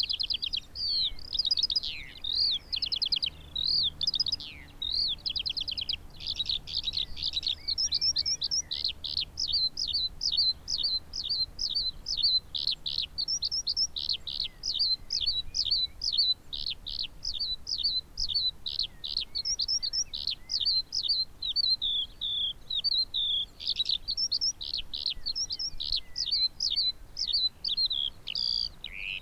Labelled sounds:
Eurasian Skylark (Alauda arvensis)
- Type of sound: song